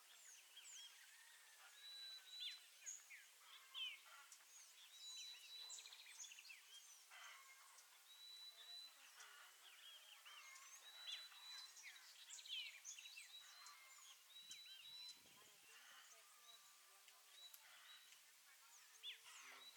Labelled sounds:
Trinidad Euphonia (Euphonia trinitatis)
- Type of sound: call
- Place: Colosó, Sucre, Colombia
- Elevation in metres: 130
- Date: 2017-02-17 09:30
- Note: Farmland near edge of town. Recording high-pass filtered